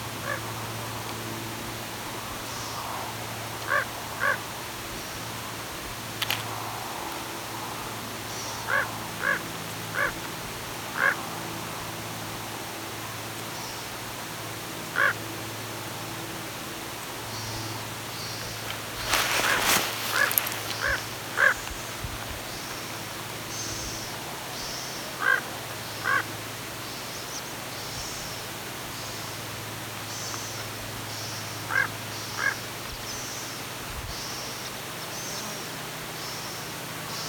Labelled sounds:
Northern Raven (Corvus corax)
- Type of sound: call
- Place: Borrego Springs WTP, San Diego Co., California, United States
- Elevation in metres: 140
- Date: 2019-09-20 18:15
- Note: 2 birds flying over at a distance